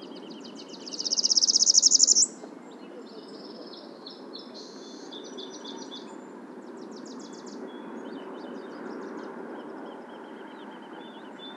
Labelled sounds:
Northern Parula (Setophaga americana)
- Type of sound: song